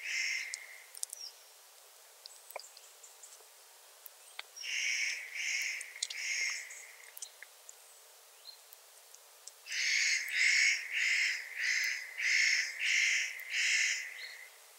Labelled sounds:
Spotted Nutcracker (Nucifraga caryocatactes)
- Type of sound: call